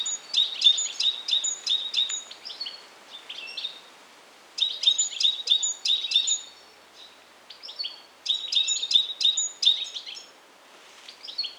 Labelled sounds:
Great Tit (Parus major)
- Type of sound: song
- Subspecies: corsus
- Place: Bonifacio, Corse-du-Sud, Corse, France
- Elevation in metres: 20
- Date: 2019-04-09 14:30